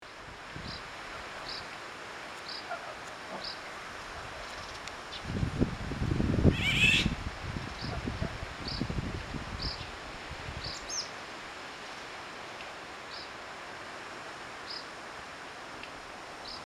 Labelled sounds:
Eurasian Golden Oriole (Oriolus oriolus)
- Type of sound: call
- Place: Toky, Pidvolochys'kyi district, Ternopil's'ka oblast, Ukraine
- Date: 2016-07-20 11:30